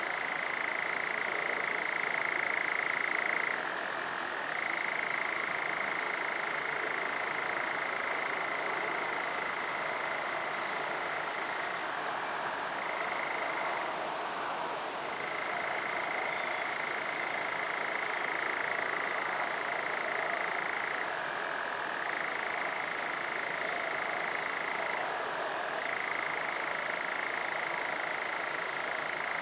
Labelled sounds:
European Nightjar (Caprimulgus europaeus)
- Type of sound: song
- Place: Amersfoort, Amersfoort, Utrecht, Netherlands
- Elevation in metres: 30
- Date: 2019-06-09 04:30